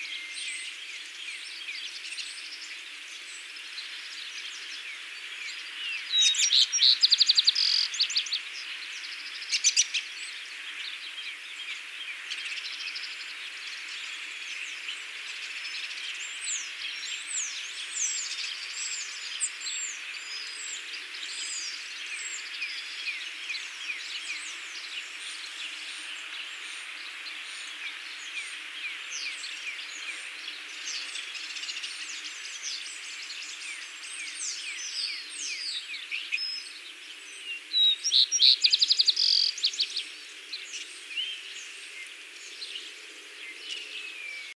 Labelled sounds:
Vesper Sparrow (Pooecetes gramineus)
- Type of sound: song